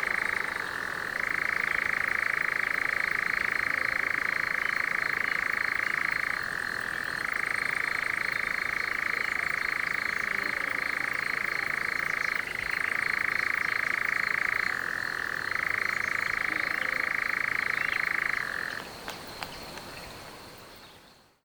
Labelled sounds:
European Nightjar (Caprimulgus europaeus)
- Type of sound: song